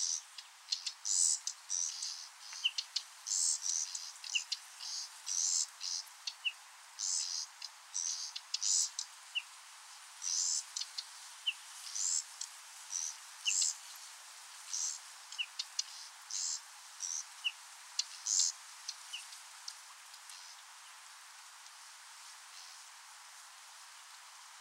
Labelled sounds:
Whinchat (Saxicola rubetra)